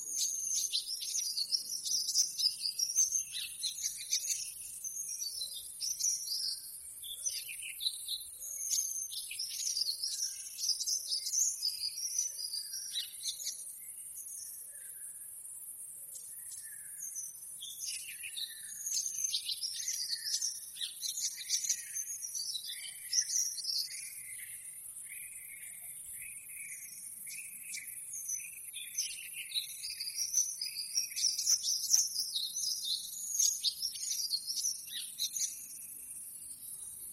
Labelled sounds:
Rufous-browed Flycatcher (Anthipes solitaris)